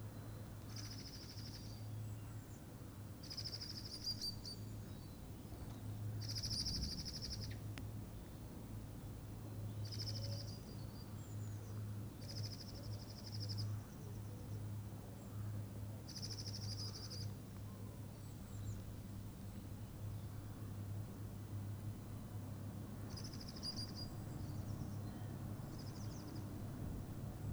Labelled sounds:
Common Blackbird (Turdus merula)
- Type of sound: alarm call, call
- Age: adult
- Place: Landerneau, Finistère, Bretagne, France
- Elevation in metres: 70
- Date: 2024-03-17 08:00